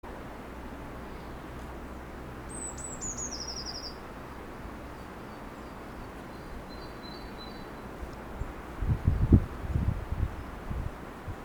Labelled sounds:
Eurasian Blue Tit (Cyanistes caeruleus)
- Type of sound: song
- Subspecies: orientalis
- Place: Botanicheskiy sad (near Cheboksary), Gorod Cheboksary, Chuvashia, Russian Federation
- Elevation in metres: 170
- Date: 2018-03-21 10:00